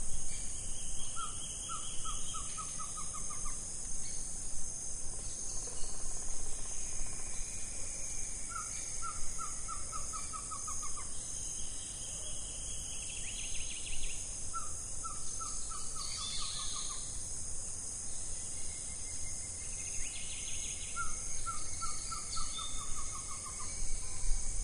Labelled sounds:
Blackish-grey Antshrike (Thamnophilus nigrocinereus)
- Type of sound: song
- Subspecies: kulczynskii
- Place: La Poudrière, Cayenne, French Guiana
- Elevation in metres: 0
- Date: 2020-11-15 07:30